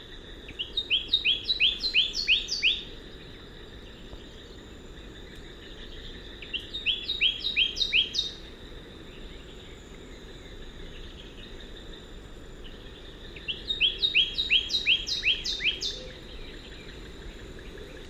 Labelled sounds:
Red-tailed Newtonia (Newtonia fanovanae)
- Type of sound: song
- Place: Andohahela National Park, Manangotsy area, Madagascar
- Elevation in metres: 340
- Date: 2017-11-22 07:00